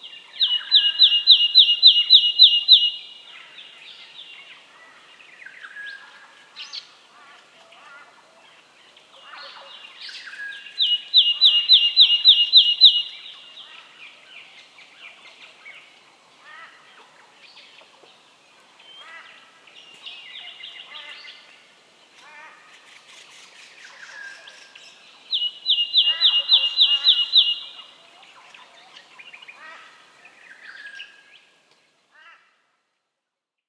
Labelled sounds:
Leaden Flycatcher (Myiagra rubecula)
- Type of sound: song